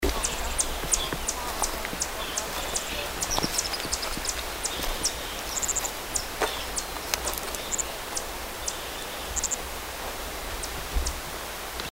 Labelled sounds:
Blue-vented Hummingbird (Saucerottia hoffmanni)
- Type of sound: call
- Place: La Ensenada, Costa Rica
- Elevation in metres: 10
- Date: 2014-01-16 15:00